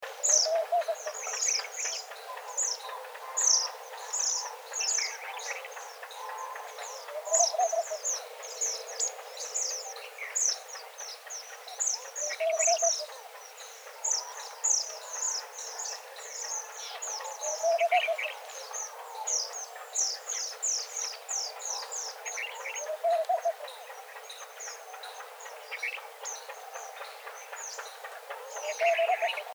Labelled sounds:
Laughing Dove (Spilopelia senegalensis)
- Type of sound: song
- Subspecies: cambayensis
- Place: Mt Abu, Rajasthan, India
- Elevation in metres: 1300
- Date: 2013-01-24 07:10